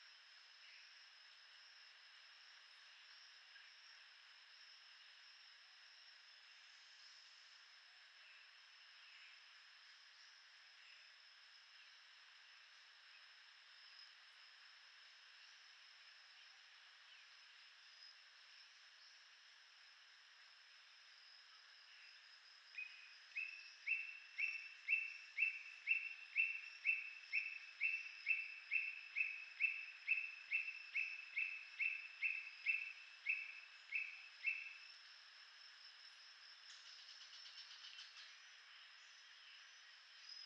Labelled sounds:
Squirrel Cuckoo (Piaya cayana)
- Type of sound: song